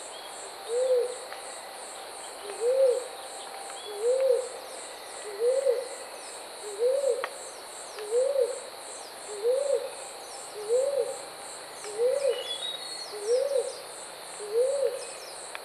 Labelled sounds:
Barred Cuckoo-Dove (Macropygia unchall)
- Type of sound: song